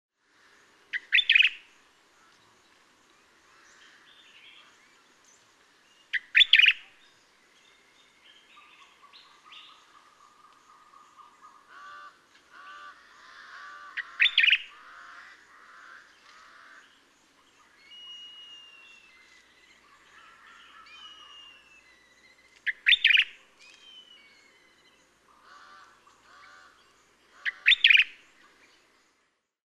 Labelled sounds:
Common Bulbul (Pycnonotus barbatus)
- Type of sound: song
- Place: Abuko Nature Reserve, Gambia
- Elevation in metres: 10
- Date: 2018-06-19 10:45